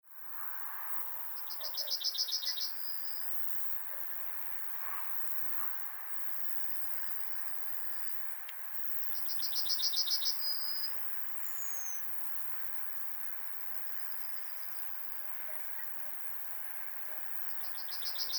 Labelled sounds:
Yellowhammer (Emberiza citrinella)
- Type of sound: song
- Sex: male
- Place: Gmina Strzegowo (near Syberia), mławski, mazowieckie, Poland
- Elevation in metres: 120
- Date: 2016-07-25 08:00